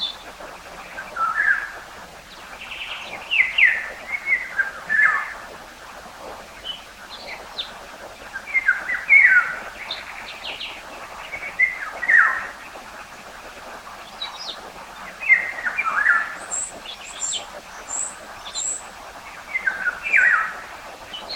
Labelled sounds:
Eurasian Golden Oriole (Oriolus oriolus)
- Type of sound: song